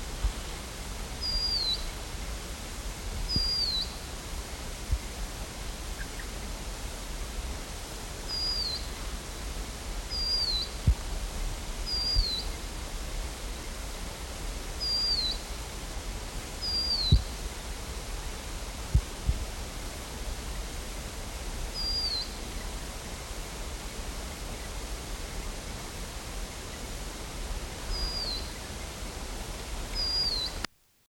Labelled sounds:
Band-winged Nightjar (Systellura longirostris)
- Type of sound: song